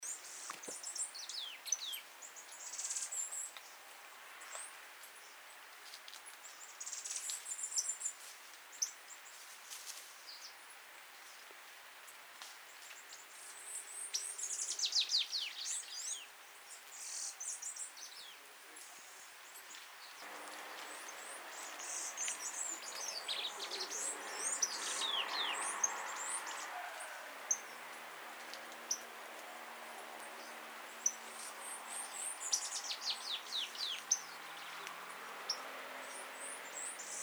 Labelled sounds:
Cuzco Brushfinch (Atlapetes canigenis)
- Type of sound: call, duet, pair duet chatter
- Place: Carrizales, Abra Malaga Area, Cusco, Peru
- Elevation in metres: 3500
- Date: 2014-07-10 12:30